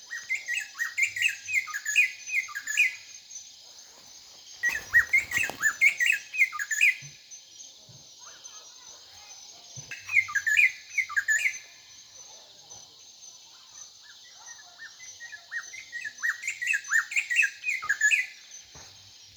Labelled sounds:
White-browed Robin-Chat (Cossypha heuglini)
- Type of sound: dawn song